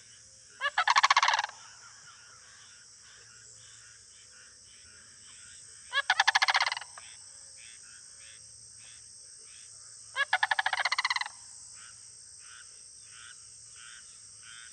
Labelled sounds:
Sandhill Crane (Antigone canadensis)
- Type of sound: call